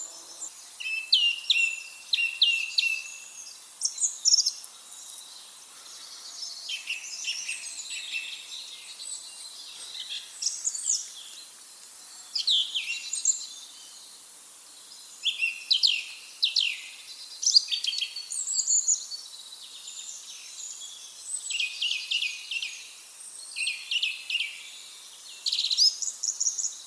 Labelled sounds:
Song Thrush (Turdus philomelos)
- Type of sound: song